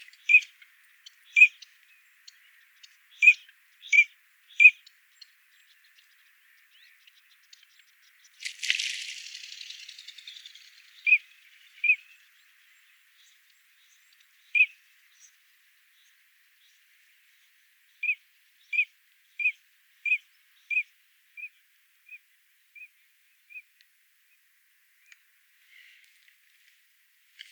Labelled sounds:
Eurasian Teal (Anas crecca)
- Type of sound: call, flight call
- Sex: male
- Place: Castiglione della Pescaia, Provincia di Grosseto, Toscana, Italy
- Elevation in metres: 0
- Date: 2016-01-27 17:00